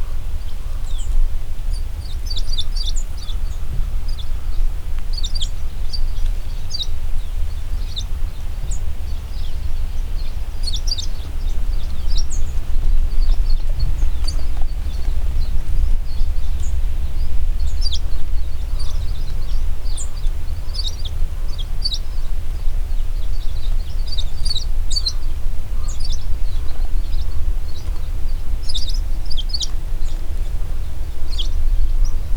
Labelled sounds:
American Tree Sparrow (Spizelloides arborea)
- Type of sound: call